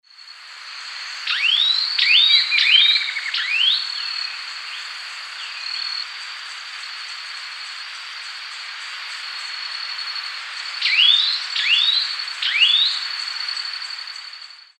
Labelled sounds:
Black-capped Foliage-gleaner (Philydor atricapillus)
- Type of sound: song
- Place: PN Iguazu, Misiones, Argentina
- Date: 1994-03-12